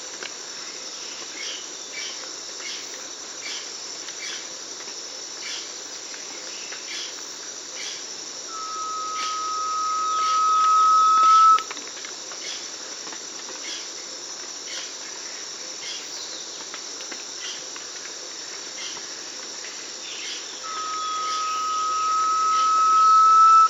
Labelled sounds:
Black-crowned Pitta (Erythropitta ussheri)
- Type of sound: song